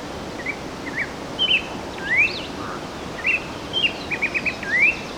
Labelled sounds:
Black-backed Grosbeak (Pheucticus aureoventris)
- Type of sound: song
- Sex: male
- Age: adult
- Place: Urubamba District (near Yanaconas), Urubamba, Cuzco, Peru
- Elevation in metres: 3000
- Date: 2024-01-16 06:00